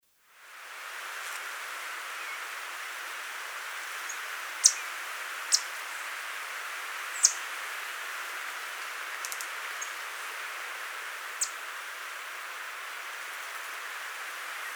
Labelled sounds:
Tennessee Warbler (Leiothlypis peregrina)
- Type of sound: call, flight call
- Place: Peveto Woods Sanctuary, Cameron Par., LA, United States
- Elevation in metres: 0
- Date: 2017-04-13 17:30
- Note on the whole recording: Natural interaction vocalizations between two individuals (including bill snaps) in a honey locust about 4m up, after which one departed. The remaining bird gave a few flight calls while perched, then once flying